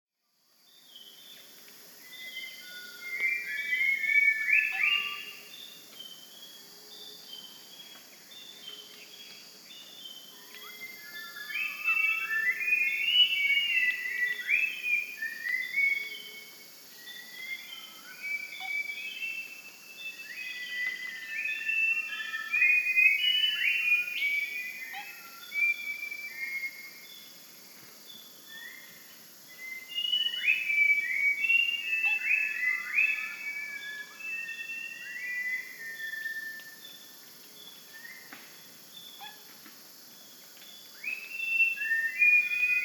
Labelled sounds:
Rufous-crowned Babbler (Malacopteron magnum)
- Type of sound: song
- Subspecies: saba
- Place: Mountain Lodge, Tawau Hills, Sabah, Borneo, Malaysia
- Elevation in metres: 700
- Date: 2019-09-07 16:30